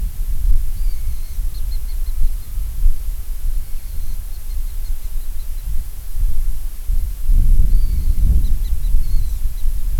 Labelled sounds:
Burrowing Owl (Athene cunicularia)
- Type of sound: call
- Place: Parque Nacional Serra da Canastra, São Roque de Minas, MG, Brazil
- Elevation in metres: 1100
- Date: 2017-01-21 05:00
- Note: Recorder: Songmeter SM2+ Microphone: SMX-II Amplified by factor 16.0 with Raven Pro 1.6 software. Data used in the recorder's undergraduate thesis. Universidade Federal do Rio Grande do Norte, Brazil. Part of the sound collection of the Laboratory of Bioacoustics (LaB), UFRN, Brazil